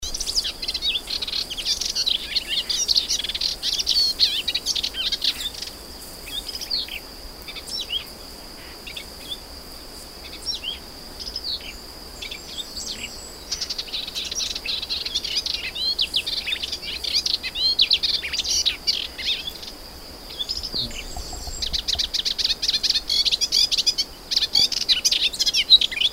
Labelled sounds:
Melodious Warbler (Hippolais polyglotta)
- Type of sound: song
- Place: Domaine du Rey, Lignairolles, France
- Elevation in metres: 300
- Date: 2011-05-09
- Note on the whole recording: Bill snapping at the 1:48 mark is the Melodious chasing off a Common Chiffchaff that landed in the same tree. Singing from a row of trees between two fields